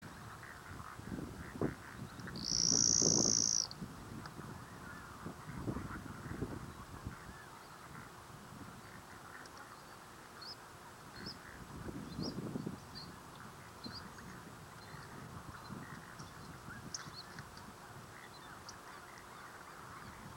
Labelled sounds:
Bay-capped Wren-Spinetail (Spartonoica maluroides)
- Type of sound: call, song
- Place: Reserva Biológica do Mato Grande - Arroio Grande, Rio Grande do Sul, Brazil
- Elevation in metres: 0
- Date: 2008-09-14 15:55